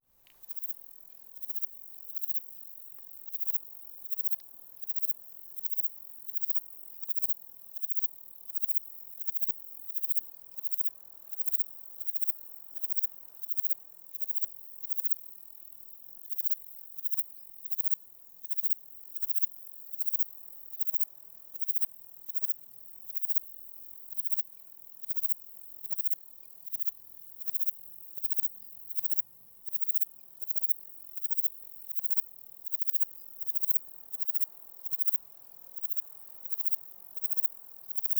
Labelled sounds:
Grey Bush-Cricket (Platycleis albopunctata)
- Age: adult
- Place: Kreisfreie Stadt Jena (near Jena), Thuringia, Germany
- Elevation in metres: 340
- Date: 2023-07-29 07:30
- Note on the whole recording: In a row of bushes next to the path. Also other species present. Also several wasp spiders preying on the grashoppers